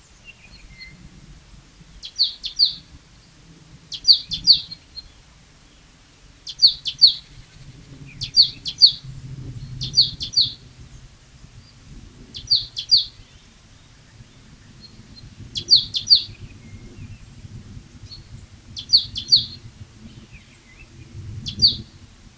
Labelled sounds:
Great Tit (Parus major)
- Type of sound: subsong